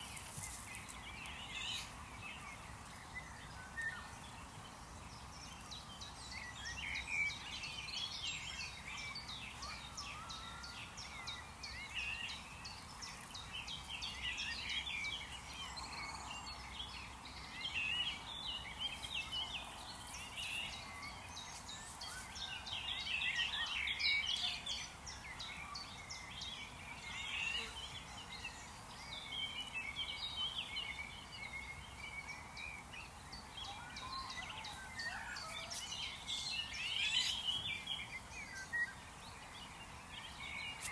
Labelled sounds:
Eurasian Golden Oriole (Oriolus oriolus)
- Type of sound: call, song
- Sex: female, male
- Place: Handschuhsheimer Feld, (near Heidelberg), Baden-Württemberg, Germany
- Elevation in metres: 110
- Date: 2021-06-03 10:20